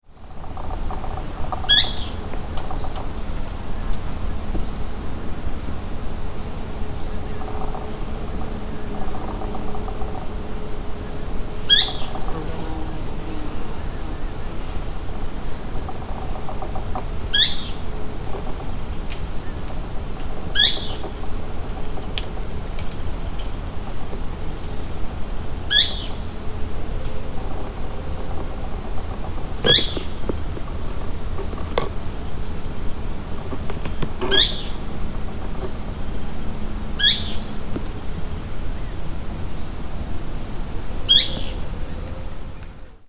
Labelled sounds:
Magdalena Tapaculo (Scytalopus rodriguezi)
- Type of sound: call
- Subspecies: rodriguezi
- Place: Reserva Natural El Bombonal, Pitalito, Huila, Colombia
- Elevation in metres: 2300
- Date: 2022-04-01 14:00